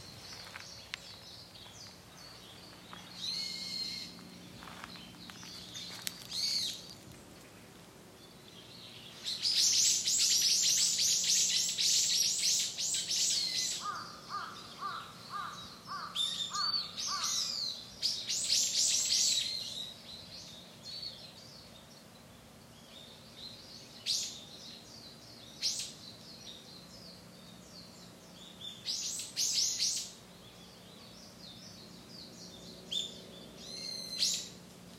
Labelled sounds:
Brown-eared Bulbul (Hypsipetes amaurotis)